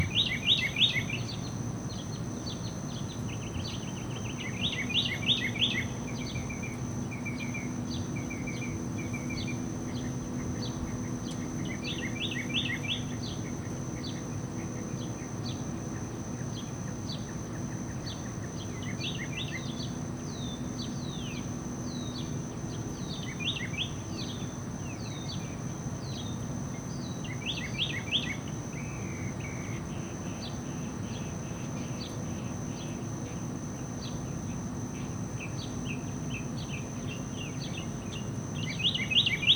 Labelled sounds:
Carolina Wren (Thryothorus ludovicianus)
- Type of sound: song
- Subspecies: ludovicianus
- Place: La Porte, Texas, United States
- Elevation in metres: 4
- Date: 2010-05-31
- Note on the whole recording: normalized